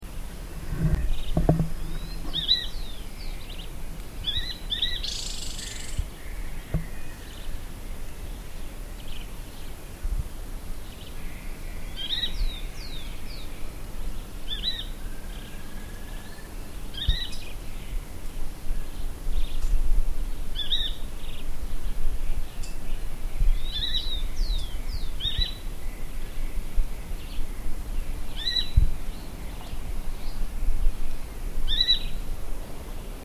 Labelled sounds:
Chivi Vireo (Vireo chivi)
- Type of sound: call
- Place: Rio Carreiro, Dois Lajeados, Rio Grande do Sul, Brazil
- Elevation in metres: 150
- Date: 2008-12-06